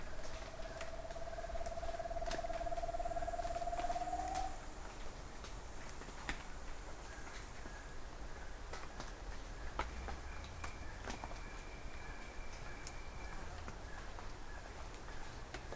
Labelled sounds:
Giant Antpitta (Grallaria gigantea)
- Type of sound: song
- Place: Reserva Las Grallarias, Mindo, Pichincha, Ecuador
- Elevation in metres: 1840
- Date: 2011-03-27 09:23